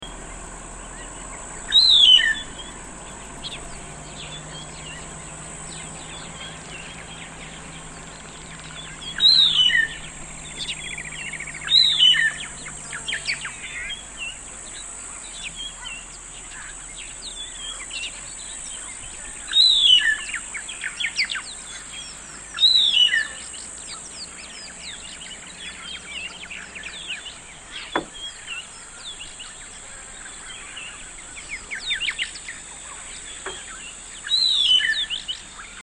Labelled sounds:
Magpie Shrike (Urolestes melanoleucus)
- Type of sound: call
- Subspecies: angolensis
- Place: Mahango Game Park, Namibia
- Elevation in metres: 1000
- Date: 2009-11-21 11:41